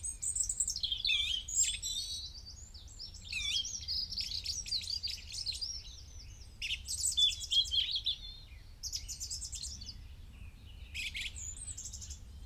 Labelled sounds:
Song Thrush (Turdus philomelos)
- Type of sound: song